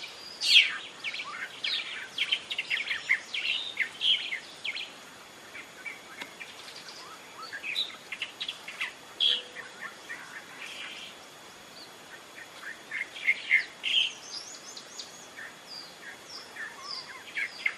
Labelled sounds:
Long-tailed Mockingbird (Mimus longicaudatus)